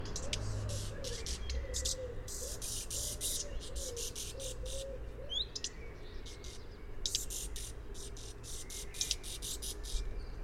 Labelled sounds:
Common Redstart (Phoenicurus phoenicurus)
- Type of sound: begging call
- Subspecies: phoenicurus
- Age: juvenile
- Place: Breisgau-Hochschwarzwald (near Freiburg im Breisgau), Freiburg, Baden-Württemberg, Germany
- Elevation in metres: 320
- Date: 2018-06-12 17:00